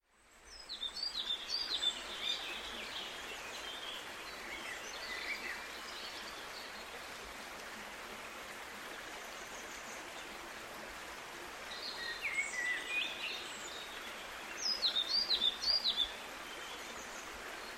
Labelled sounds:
European Pied Flycatcher (Ficedula hypoleuca)
- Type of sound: song
- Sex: male
- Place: RSPB Coombes Valley, Staffordshire Moorlands, Staffordshire, England, United Kingdom
- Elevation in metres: 260
- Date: 2016-05-15 18:30
- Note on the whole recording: Individual restless calling from multiple perches during recording. Habitat: oak woodland by stream in deep valley. Weather: sunny, warm